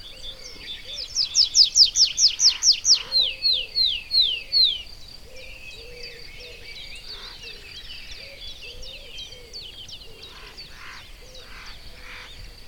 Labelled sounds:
Tree Pipit (Anthus trivialis)
- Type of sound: song